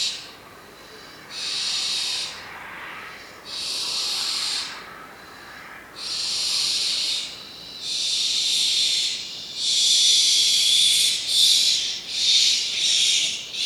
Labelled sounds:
Western Barn Owl (Tyto alba)